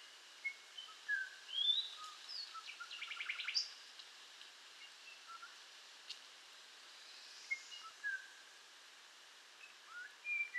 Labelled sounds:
Sinaloa Wren (Thryophilus sinaloa)
- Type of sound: song